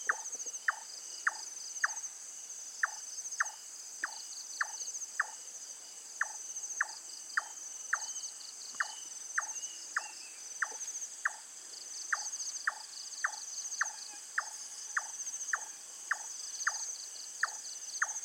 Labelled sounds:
Large-tailed Nightjar (Caprimulgus macrurus)
- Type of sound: song
- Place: Thailand
- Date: 2023-02-18 18:00